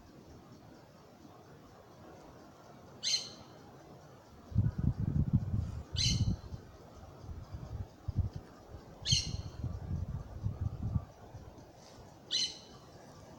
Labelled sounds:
Orange-chinned Parakeet (Brotogeris jugularis)
- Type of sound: call